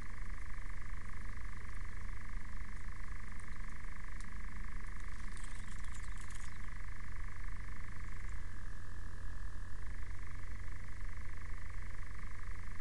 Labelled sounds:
European Nightjar (Caprimulgus europaeus)
- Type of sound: song